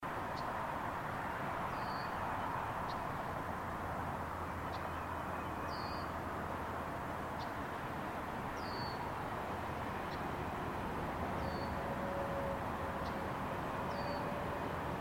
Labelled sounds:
Red-winged Blackbird (Agelaius phoeniceus)
- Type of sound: call, song
- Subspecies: phoeniceus
- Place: Yard, Croton, New York, United States
- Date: 2013-03-25 09:30
- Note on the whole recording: Several birds vocalizing in my yard